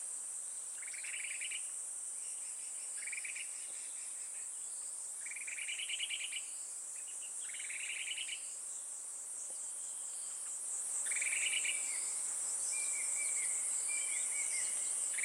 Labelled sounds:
Crested Finchbill (Spizixos canifrons)
- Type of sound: call